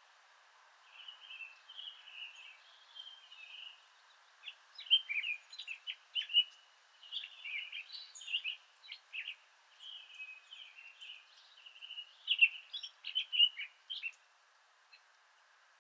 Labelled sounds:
Townsend's Solitaire (Myadestes townsendi)